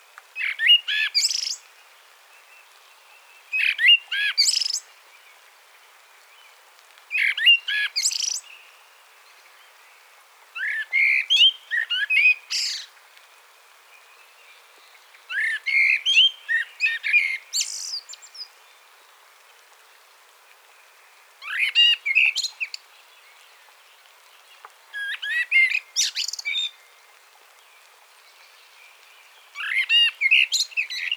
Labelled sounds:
Common Blackbird (Turdus merula)